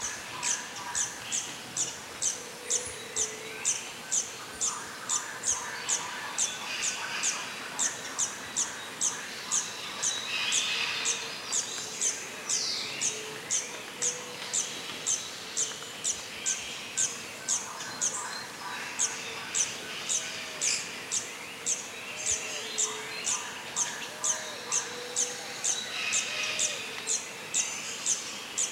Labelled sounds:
Berylline Hummingbird (Saucerottia beryllina)
- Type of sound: call
- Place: La Bajada, Nayarit 50 -, Mexico
- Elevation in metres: 200
- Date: 2002-04-01 06:30